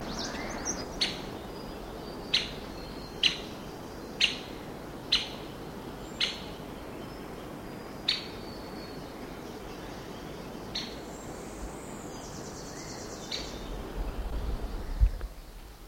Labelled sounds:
White-backed Woodpecker (Dendrocopos leucotos)
- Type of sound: call
- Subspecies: tangi
- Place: Wolong, near Wo Yu Ping, China
- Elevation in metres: 2500
- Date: 1999-06-04
- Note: Previously published on AVoCet as AV5051. Certainty: 100%. ID determined by: not specifically indicated; recordist normally sees birds recorded and indicates if any question; matches XC cuts. GPS: xeno-canto